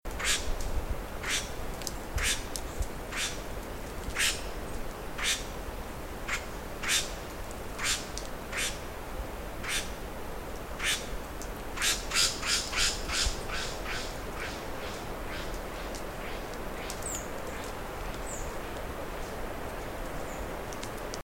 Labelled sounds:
Red-rumped Cacique (Cacicus haemorrhous)
- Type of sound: call
- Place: Rio Tigre, Guatambu, Santa Catarina, Brazil
- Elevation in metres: 285
- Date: 2009-09-29